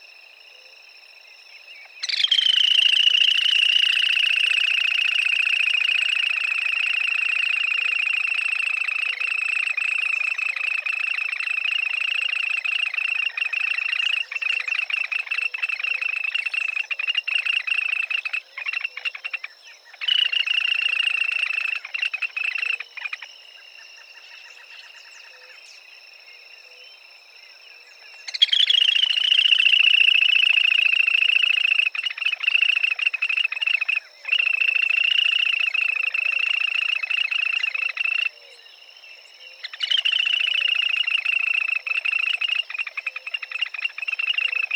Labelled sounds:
Russet-crowned Crake (Rufirallus viridis)
- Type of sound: duet
- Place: San Ignacio (near Los Llanos), San Ignacio, Cajamarca, Peru
- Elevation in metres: 900
- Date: 2023-12-21 08:30